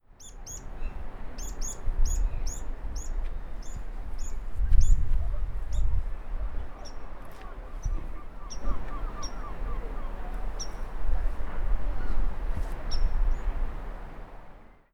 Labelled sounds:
European Rock Pipit (Anthus petrosus)
- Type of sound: alarm call
- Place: Goksøyr ytre, Herøy, Møre og Romsdal, Norway
- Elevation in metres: 30
- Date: 2017-06-25 17:00